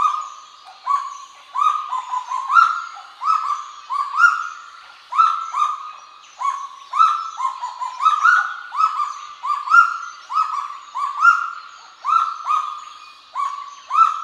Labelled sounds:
Kagu (Rhynochetos jubatus)
- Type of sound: song